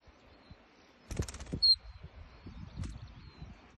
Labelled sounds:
Common Chiffchaff (Phylloscopus collybita)
- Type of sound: call
- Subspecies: tristis
- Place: Hoburgen, Gotland, Gotlands län, Sweden
- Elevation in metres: 10
- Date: 2022-04-23 09:17